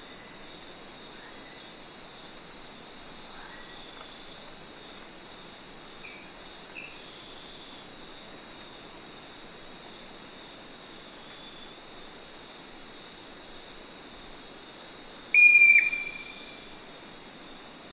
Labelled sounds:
Solomons Frogmouth (Rigidipenna inexpectata)
- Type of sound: call